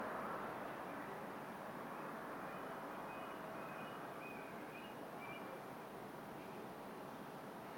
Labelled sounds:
Eurasian Stone-curlew (Burhinus oedicnemus)
- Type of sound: nocturnal flight call
- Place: Reims, Marne, Grand Est, France
- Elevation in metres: 100
- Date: 2020-04-10 01:00